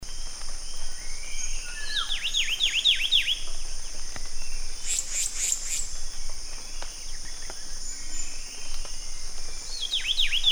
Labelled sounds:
Pale-blue Monarch (Hypothymis puella)
- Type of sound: call, song
- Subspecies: puella
- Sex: male
- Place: Palau Batudaka, Togian Islands, nr Taningkola, Indonesia
- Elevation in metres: 70
- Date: 2011-06-20 10:00
- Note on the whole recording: Birds on Sulawesi are sometimes treated as a separate species - Pale-blue Monarch H.puella